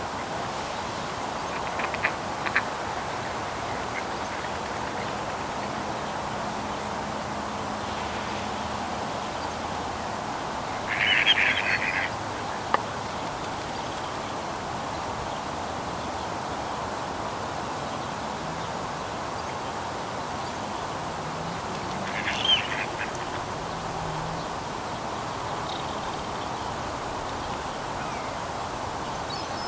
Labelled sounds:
Mallard (Anas platyrhynchos)